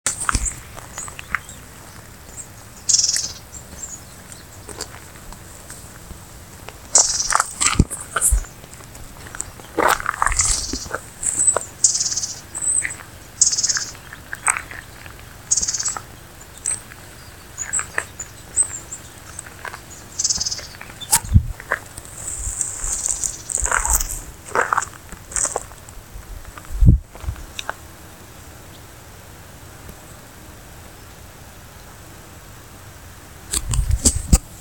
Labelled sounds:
Lesser Whitethroat (Curruca curruca)
- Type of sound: aberrant, call, rattle call
- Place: Majano, Province of Udine, Friuli-Venezia Giulia, Italy
- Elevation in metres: 160
- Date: 2023-09-10 12:00